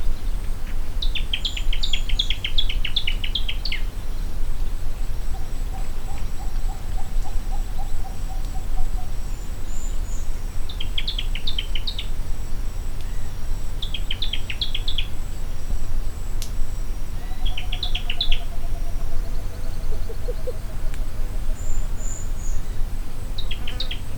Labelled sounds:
Common Newtonia (Newtonia brunneicauda)
- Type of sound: song